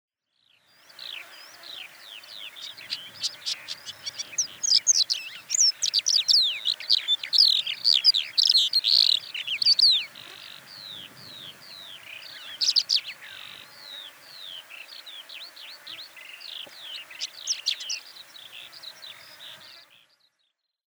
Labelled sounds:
Black Lark (Melanocorypha yeltoniensis)
- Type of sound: song
- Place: Korgalzhyn region, Akmola, Kazakhstan
- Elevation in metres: 300
- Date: 2013-05-07 19:20
- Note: Song while perched